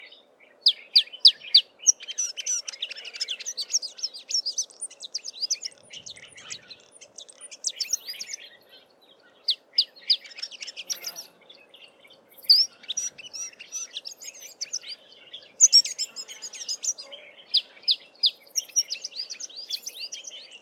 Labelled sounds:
Malachite Sunbird (Nectarinia famosa)
- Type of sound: song, subsong
- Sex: male
- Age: adult
- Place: Aberdeen Plain (near Noagashoogte), Western District, Eastern Cape, South Africa
- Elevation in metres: 460
- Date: 2022-08-09 15:00
- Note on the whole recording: Male Malachite Sunbird seen singing from the top of a Eucalyptus tree overlooking a large stand of flowering Aloe striata where it was feeding on nectar. Recorded on a calm afternoon in late winter